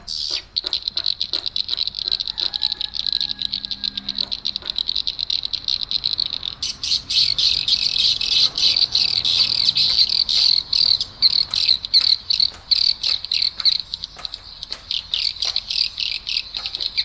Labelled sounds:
Edible-nest Swiftlet (Aerodramus fuciphagus)
- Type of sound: call
- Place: Kecamatan Batu Layar, Kabupaten Lombok Barat, Nusa Tenggara Barat, Indonesia
- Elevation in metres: 5
- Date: 2014-06-30 06:00
- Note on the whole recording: Amplified recording of Edible-nest Swiftlet. Sadly mistaken as a bird. Recording made at Sengiggi, Lombok, a beach side resort on a busy urban road. I heard this many times across SE Asia and is a technique to attract the birds to attic locations for nest gathering